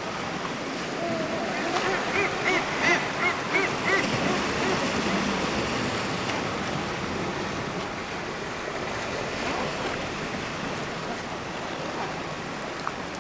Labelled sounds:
Common Murre (Uria aalge)
- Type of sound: call